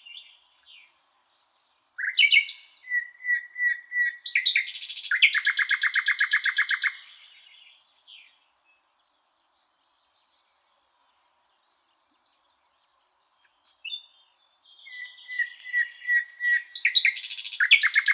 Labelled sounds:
Common Nightingale (Luscinia megarhynchos)
- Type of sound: song